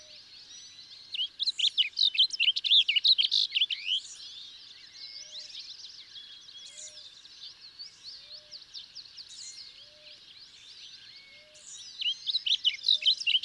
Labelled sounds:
Blue Grosbeak (Passerina caerulea)
- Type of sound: song
- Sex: male
- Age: adult
- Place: Reyes Etla, Reyes Etla, Oaxaca, Mexico
- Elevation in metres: 1600
- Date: 2021-06-24 07:00